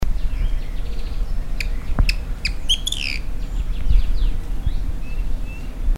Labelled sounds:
Pearly-vented Tody-Tyrant (Hemitriccus margaritaceiventer)
- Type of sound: call
- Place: Albania (Guajira), Colombia
- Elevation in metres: 400
- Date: 2005-07-12 08:00